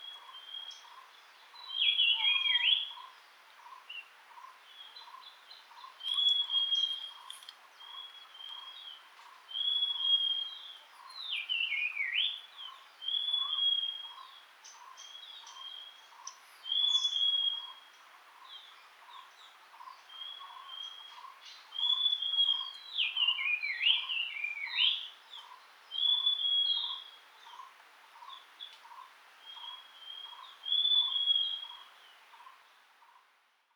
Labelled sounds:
Spot-necked Babbler (Stachyris strialata)
- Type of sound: song